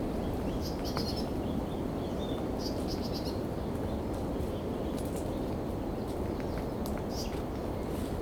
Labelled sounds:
Melanesian Flycatcher (Myiagra caledonica)
- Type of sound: song
- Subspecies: melanura
- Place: Nalvin, Vanuatu
- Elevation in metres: 5
- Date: 2020-12-21 12:16